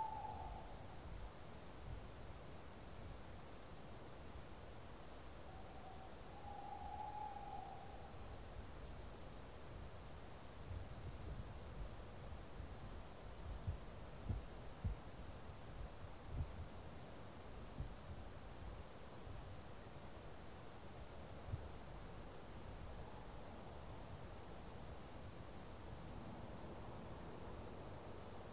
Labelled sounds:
Tawny Owl (Strix aluco)
- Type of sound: song